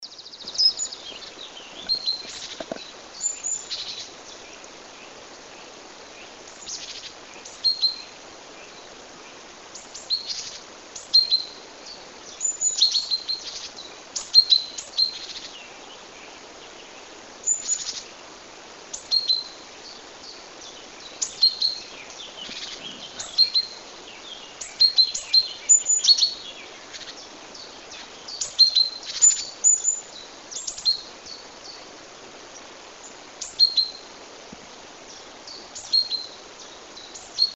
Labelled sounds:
Great Tit (Parus major)
- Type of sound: call
- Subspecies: major
- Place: Domaine du Rey, Lignairolles, France
- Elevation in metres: 225
- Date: 2008-05-17
- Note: Two birds bouncing around me from bush to bush